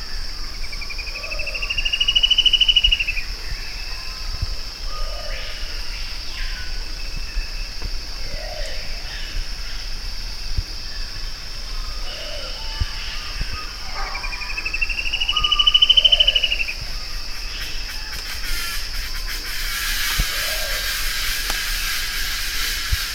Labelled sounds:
Humaita Antbird (Myrmelastes humaythae)
- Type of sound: Song